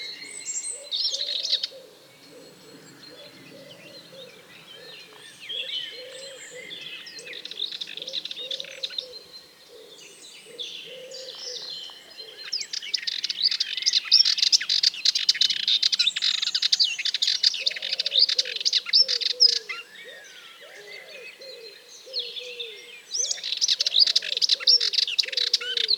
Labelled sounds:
Sardinian Warbler (Curruca melanocephala)
- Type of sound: song